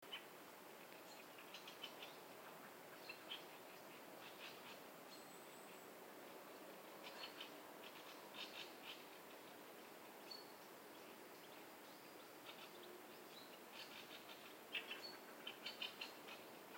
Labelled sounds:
Fieldfare (Turdus pilaris)
- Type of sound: alarm call, call
- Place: Bobingen / Schwettinger -in Bayern, Germany
- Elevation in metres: 516
- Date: 2019-09-02 08:00